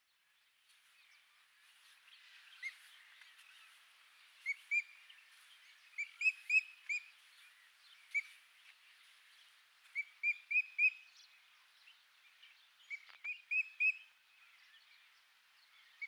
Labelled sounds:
Senegal Thick-knee (Burhinus senegalensis)
- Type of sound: alarm call
- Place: Langue de Barbarie NP, Saint-Louis, Senegal
- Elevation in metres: 0
- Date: 2015-04-05 07:00
- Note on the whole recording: One of several birds resting on the edge of the mudflat, alarming because of my presence